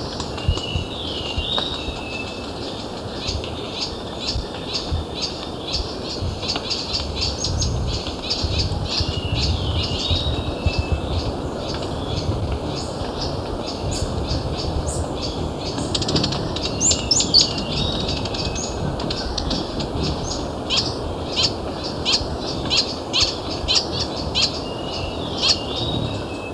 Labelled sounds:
Green Hermit (Phaethornis guy)
- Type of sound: song